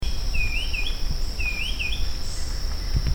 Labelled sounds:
Black-capped Becard (Pachyramphus marginatus)
- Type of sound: song
- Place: Porto Seguro, Bahia, Brazil
- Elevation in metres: 80
- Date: 2012-10-17 06:30
- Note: FNJV 29843 - Casa da Floresta